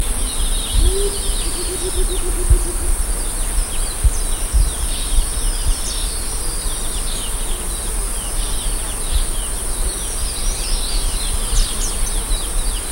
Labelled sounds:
Pink-headed Fruit Dove (Ptilinopus porphyreus)
- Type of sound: song
- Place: Yang Highlands, Gading, Probolinggo, Jawa Timur, Indonesia
- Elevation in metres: 2200
- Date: 1989-07-03 06:55